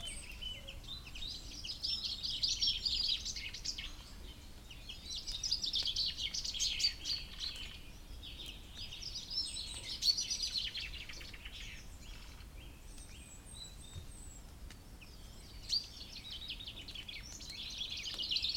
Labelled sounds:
Common Chaffinch (Fringilla coelebs)